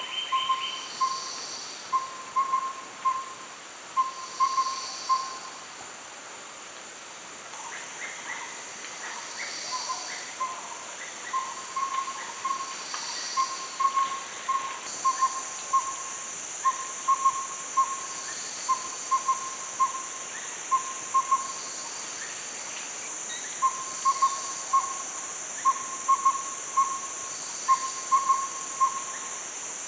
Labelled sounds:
Collared Owlet (Taenioptynx brodiei)
- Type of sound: song
- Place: Chiang Mai, Amphoe Mueang Chiang Mai, Chang Wat Chiang Mai, Thailand
- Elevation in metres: 1100
- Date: 1983-02-24 12:00
- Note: In evergreen forest at ca 1050m